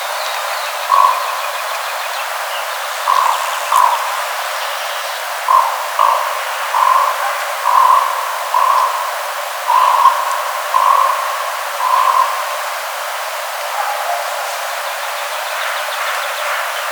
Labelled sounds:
Northern Raven (Corvus corax)
- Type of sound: call
- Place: Baikal Ringing Station, Tankhoy, Irkutsk, Russian Federation
- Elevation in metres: 444
- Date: 2018-06-09 11:34
- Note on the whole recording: Have cut away other species. Volume increase and high pass filter used